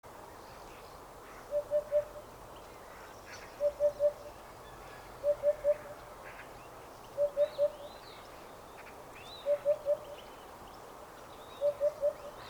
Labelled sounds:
Eurasian Hoopoe (Upupa epops)
- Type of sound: song
- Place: Lerik, Ardabil Province, Azerbaijan
- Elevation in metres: 2200
- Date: 2019-04-09 06:30